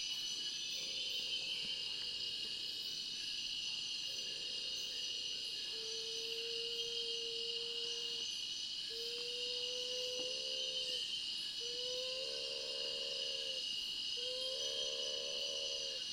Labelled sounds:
Marbled Frogmouth (Podargus ocellatus)